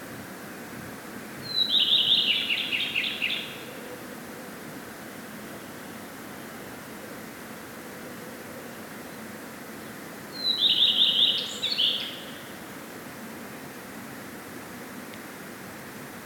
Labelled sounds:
Common Redstart (Phoenicurus phoenicurus)
- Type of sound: song